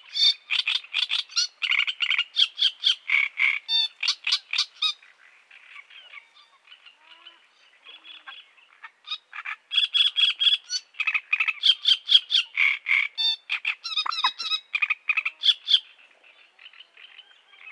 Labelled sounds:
Great Reed Warbler (Acrocephalus arundinaceus)
- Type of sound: song